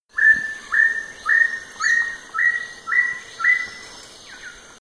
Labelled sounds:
Brown Tinamou (Crypturellus obsoletus)
- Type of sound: song
- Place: Cristalino Jungle Lodge, MT, Brazil
- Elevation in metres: 260
- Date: 2018-10-03 08:00